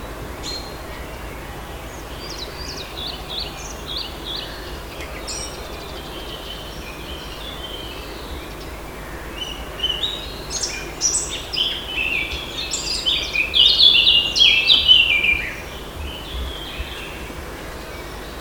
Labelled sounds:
Garden Warbler (Sylvia borin)
- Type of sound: song